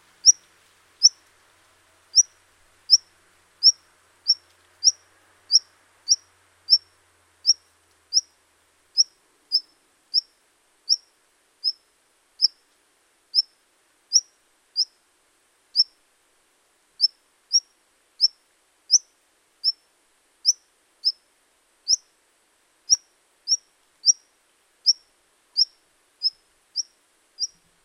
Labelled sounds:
Black Redstart (Phoenicurus ochruros)